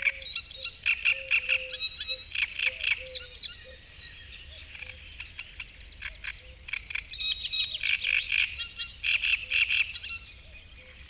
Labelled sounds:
Marsh Frog (Pelophylax ridibundus)
- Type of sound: advertisement call